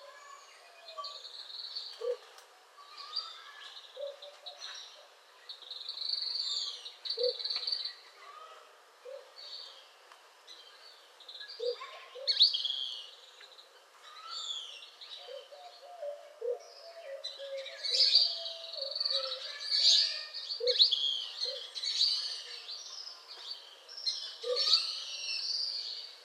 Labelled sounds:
Thick-billed Kingbird (Tyrannus crassirostris)
- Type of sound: call